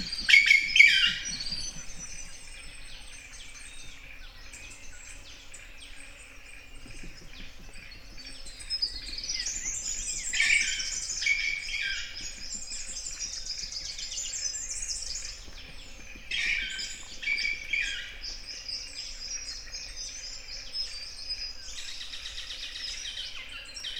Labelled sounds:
Grey Currawong (Strepera versicolor)